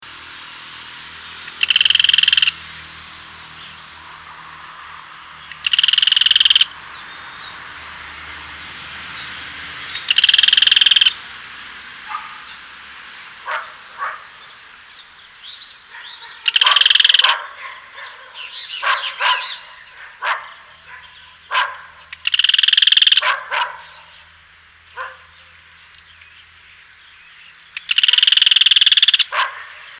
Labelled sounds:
Yellow-chinned Spinetail (Certhiaxis cinnamomeus)
- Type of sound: song
- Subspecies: cinnamomeus
- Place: Pluto St, Paramaribo, Suriname
- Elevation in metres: 0
- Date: 2019-07-25 06:30